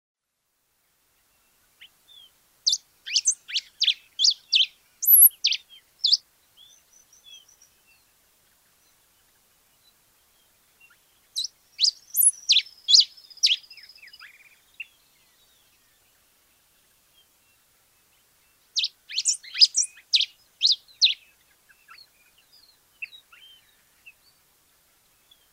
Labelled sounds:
Red Pileated Finch (Coryphospingus cucullatus)
- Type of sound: song
- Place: Bajos Submeridionales, San Cristobal, Santa Fe, Argentina